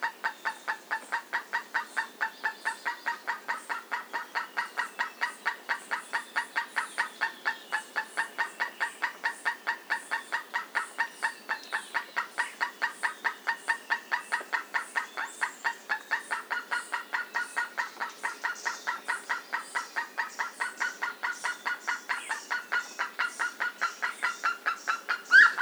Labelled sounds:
Andean Guan (Penelope montagnii)
- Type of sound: call